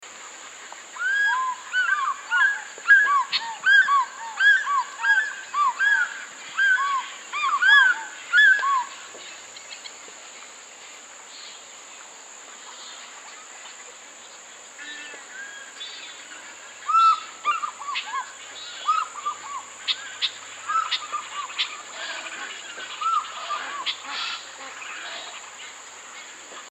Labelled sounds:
African Fish Eagle (Haliaeetus vocifer)
- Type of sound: call
- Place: Lake Manyara National Park, road loop to lake, Babati, Arusha, Tanzania
- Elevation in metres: 950
- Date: 2017-11-01 08:00